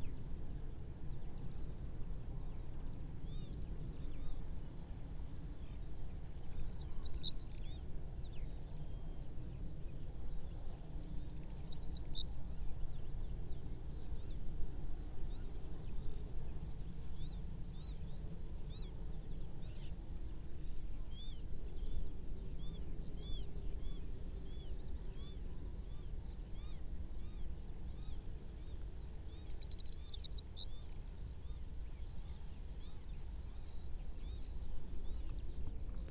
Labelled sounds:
Corn Bunting (Emberiza calandra)
- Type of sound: song